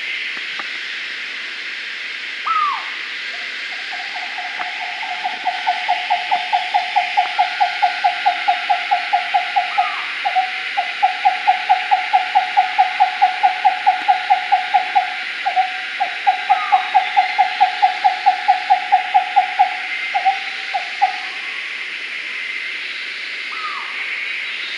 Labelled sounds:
Bornean Banded Pitta (Hydrornis schwaneri)
- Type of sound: song